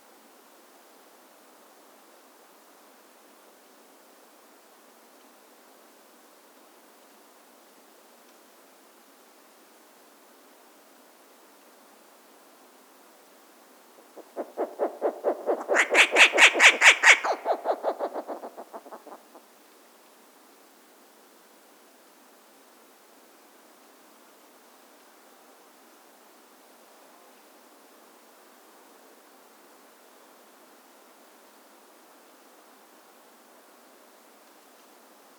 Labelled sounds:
Rufous-legged Owl (Strix rufipes)